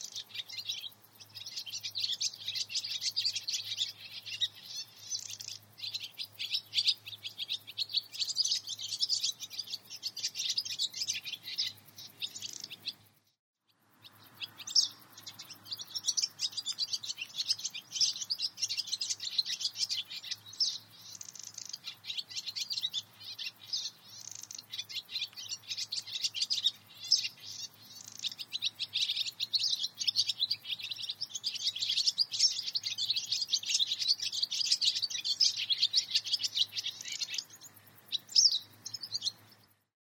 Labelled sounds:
Barn Swallow (Hirundo rustica)
- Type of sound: song